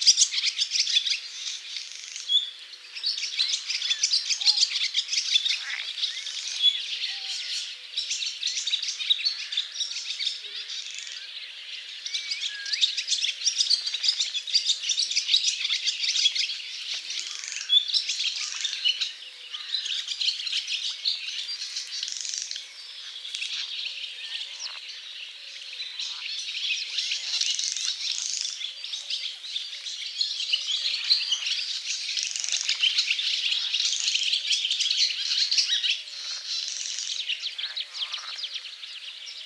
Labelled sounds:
Barn Swallow (Hirundo rustica)